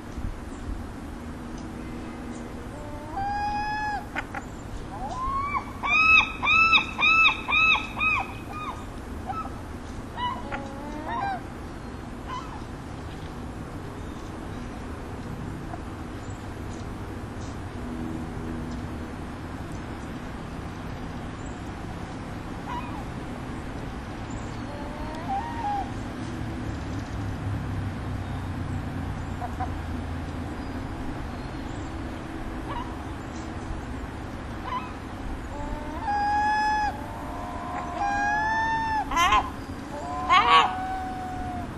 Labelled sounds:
Glaucous-winged Gull (Larus glaucescens)
- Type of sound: call